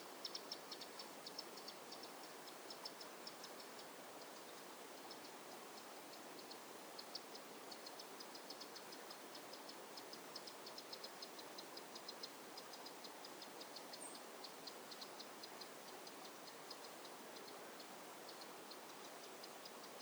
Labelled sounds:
Eurasian Wren (Troglodytes troglodytes)
- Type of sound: call